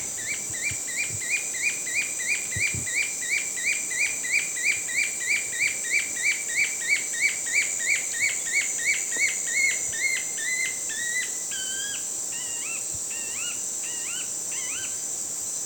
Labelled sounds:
Spotted Puffbird (Bucco tamatia)
- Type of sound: song
- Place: Roura, Beauséjour, French Guiana
- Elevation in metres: 110
- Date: 2022-07-05 19:00